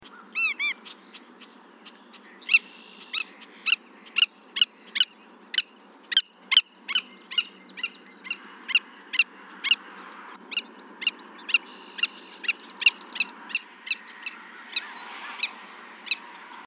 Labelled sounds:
Willet (Tringa semipalmata)
- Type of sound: call
- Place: Odiorne Point State Park (near Rye), Rockingham County, New Hampshire, United States
- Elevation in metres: 0
- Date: 2019-06-15 15:00